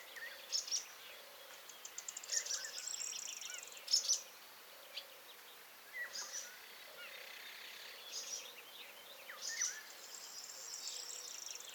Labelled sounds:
Barn Swallow (Hirundo rustica)